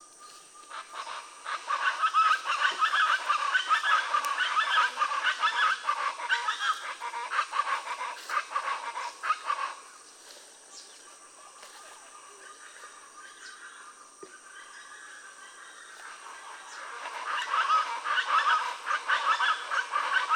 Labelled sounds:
Plain Chachalaca (Ortalis vetula)
- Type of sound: song
- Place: Parque Yaguarundi, Mexico
- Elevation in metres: 40
- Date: 2023-02-26 08:28